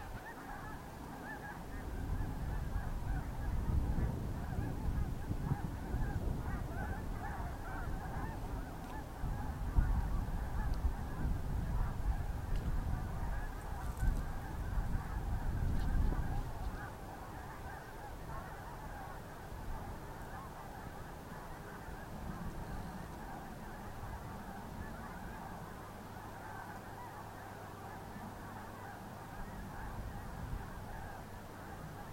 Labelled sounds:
Snow Goose (Anser caerulescens)
- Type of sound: flight call